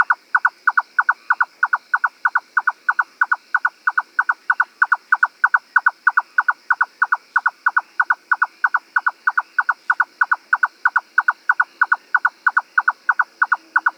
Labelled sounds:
Red-necked Nightjar (Caprimulgus ruficollis)
- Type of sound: song